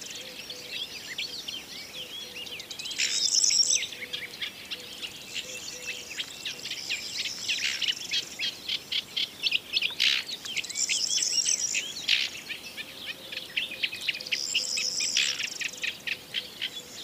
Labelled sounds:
Eurasian Reed Warbler (Acrocephalus scirpaceus)